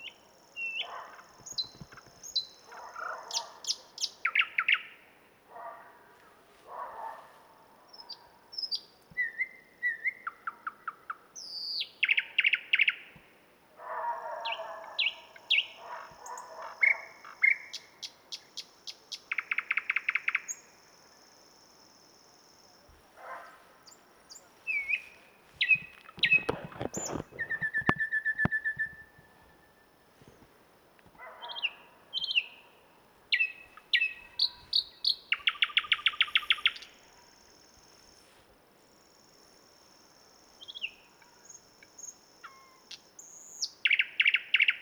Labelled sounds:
Thrush Nightingale (Luscinia luscinia)
- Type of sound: song
- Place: Ogród Resko alejka C (near Dźwirzyno), Powiat kołobrzeski, Zachodniopomorskie, Poland
- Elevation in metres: 0
- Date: 2023-05-09 22:00